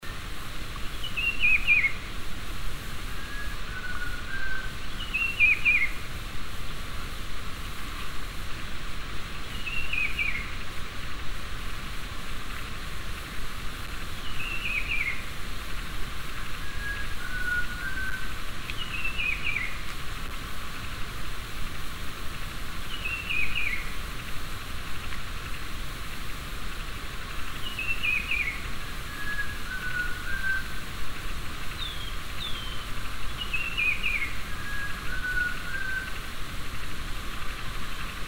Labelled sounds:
Black-billed Peppershrike (Cyclarhis nigrirostris)
- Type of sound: Song
- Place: Finca Rogitama, Vereda Penas Blancas, Arcabuco, Boyaca, Colombia
- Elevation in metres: 2540
- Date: 2002-07-24 11:38